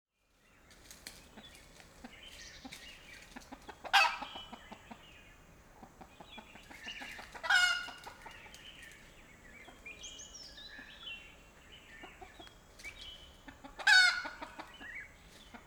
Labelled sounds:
Red Junglefowl (Gallus gallus)
- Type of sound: call
- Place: Bardia National Park, Bheri, Mid-Western Region, Nepal
- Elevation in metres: 180
- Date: 2023-02-25 08:00